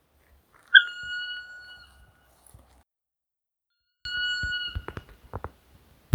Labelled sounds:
Black Woodpecker (Dryocopus martius)
- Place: Jyväskylä sub-region (near Jyväskylä), Jyväskylä, Central Finland, Finland
- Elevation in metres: 170
- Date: 2020-07-09 14:00